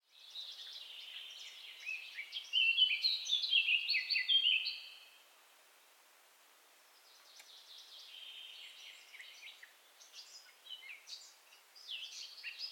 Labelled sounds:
Eurasian Blackcap (Sylvia atricapilla)
- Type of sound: song
- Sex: male
- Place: Noteć Forest, Greater Poland Voivodeship, Poland
- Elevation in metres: 70
- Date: 2022-06-15 13:10